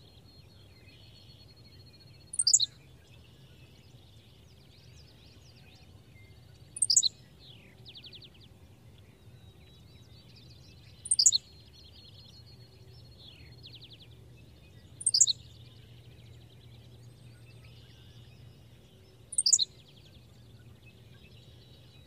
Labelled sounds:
Henslow's Sparrow (Centronyx henslowii)
- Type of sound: song